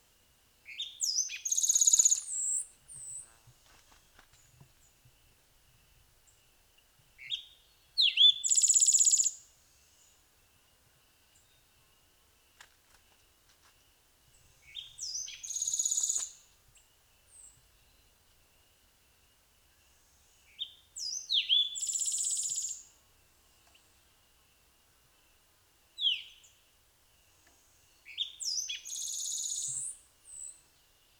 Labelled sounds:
Collared Towhee (Pipilo ocai)
- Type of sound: song